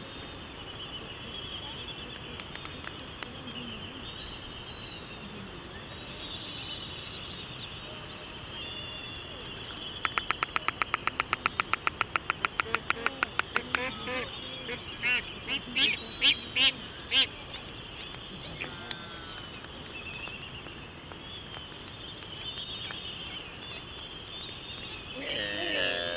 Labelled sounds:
Laysan Albatross (Phoebastria immutabilis)
- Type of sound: call